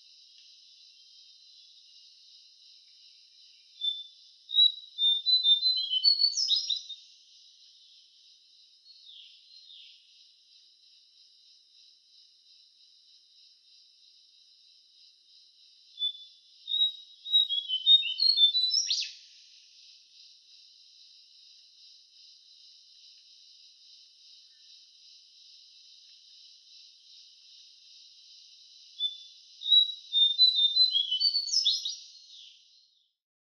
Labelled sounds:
Lesser Shortwing (Brachypteryx leucophris)
- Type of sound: song